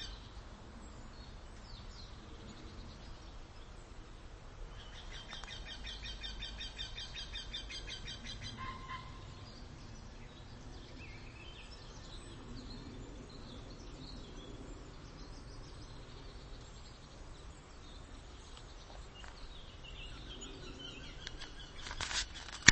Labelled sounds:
Eurasian Wryneck (Jynx torquilla)
- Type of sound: song